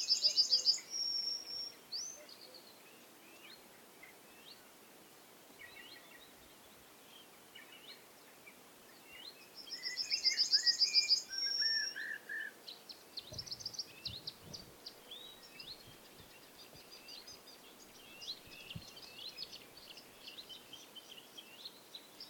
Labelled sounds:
Yellowhammer (Emberiza citrinella)
- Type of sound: song